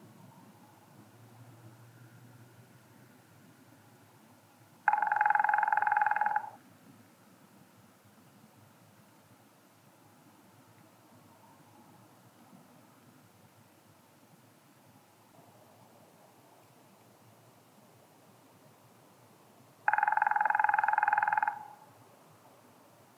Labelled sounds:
Grey-headed Woodpecker (Picus canus)
- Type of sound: drumming